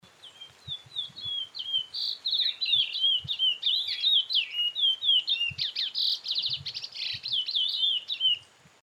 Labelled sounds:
Chestnut-bellied Seed Finch (Sporophila angolensis)
- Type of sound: song
- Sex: male
- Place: Fazenda Jatobatuba, Itanhaém, São Paulo, Brazil
- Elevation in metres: 20
- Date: 2016-12-13 10:30